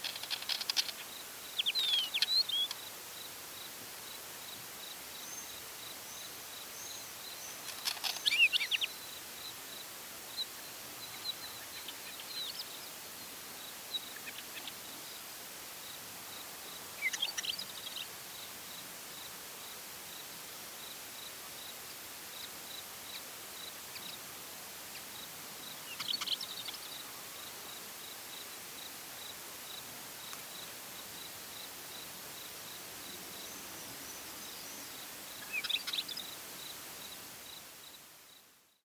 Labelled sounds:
Northern Wheatear (Oenanthe oenanthe)
- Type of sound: song